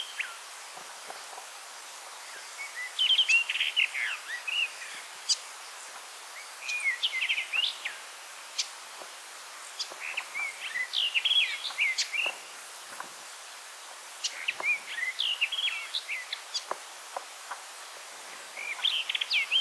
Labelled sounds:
Common Rock Thrush (Monticola saxatilis)
- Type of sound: song